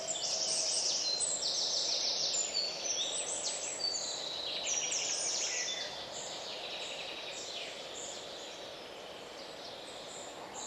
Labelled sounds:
Eurasian Wren (Troglodytes troglodytes)
- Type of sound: song